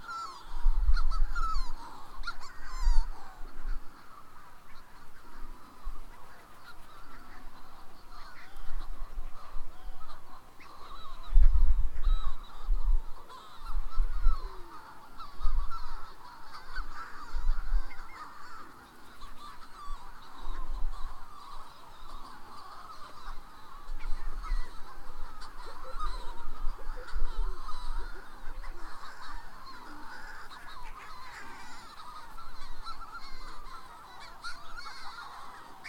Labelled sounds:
Manx Shearwater (Puffinus puffinus)